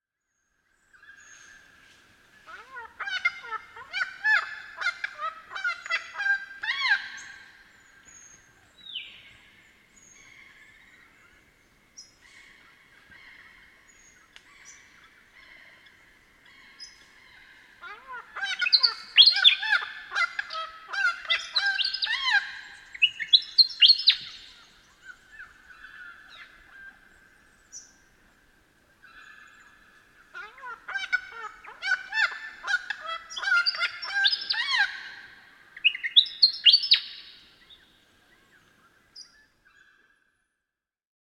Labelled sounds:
Noisy Friarbird (Philemon corniculatus)
- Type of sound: song
- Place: Warrumbungle National Park, New South Wales, Australia
- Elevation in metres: 460
- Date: 2015-03-31 18:00